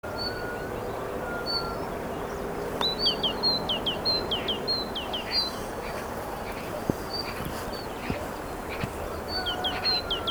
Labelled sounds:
Great Tit (Parus major)
- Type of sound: call, song
- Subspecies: bokharensis
- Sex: male
- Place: Temirlan, Ordabasy District, South Kazakhstan, Kazakhstan
- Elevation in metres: 280
- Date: 2014-05-15 06:00